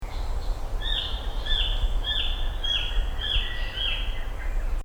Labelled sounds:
Yellow-spotted Honeyeater (Meliphaga notata)
- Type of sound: song
- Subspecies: mixta
- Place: Kingfisher Park, Julatten Atherton Tableland Qld, Australia
- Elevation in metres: 410
- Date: 2011-12-05 10:00